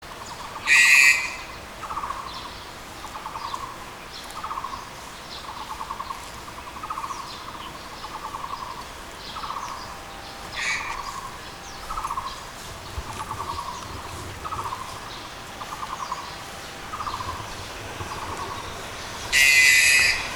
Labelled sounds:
Black-collared Starling (Gracupica nigricollis)
- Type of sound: call
- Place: Department of Lifescience, National Taiwan University, Taipei, Taiwan
- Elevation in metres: 10
- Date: 2011-05-20 07:03